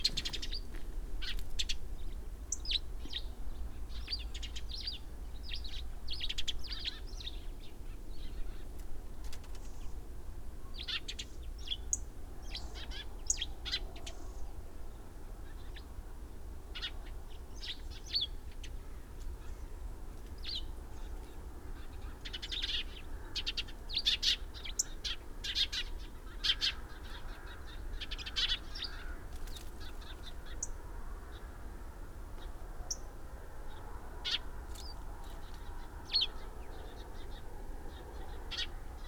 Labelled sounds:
Eurasian Tree Sparrow (Passer montanus)
- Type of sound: call
- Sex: female, male
- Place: Ryedale (near West Lutton), North Yorkshire, England, United Kingdom
- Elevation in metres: 100
- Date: 2013-11-22 07:35